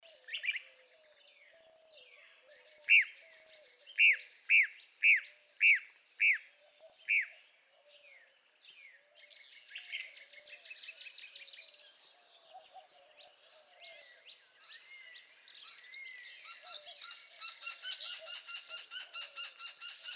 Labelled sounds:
Brown-crested Flycatcher (Myiarchus tyrannulus)
- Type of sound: call
- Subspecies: magister
- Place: Arroyo Uvalama, Álamos, Sonora, Mexico
- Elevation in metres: 400
- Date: 2018-05-10 05:55